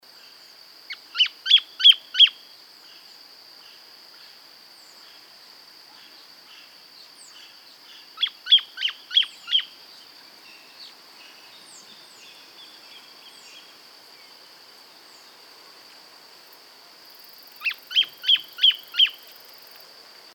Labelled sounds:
Orange-breasted Thornbird (Phacellodomus ferrugineigula)
- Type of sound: song
- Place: Intervales State Park. Residential area, Brazil
- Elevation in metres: 830
- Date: 2004-04-07 10:25
- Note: Low scrub. Natural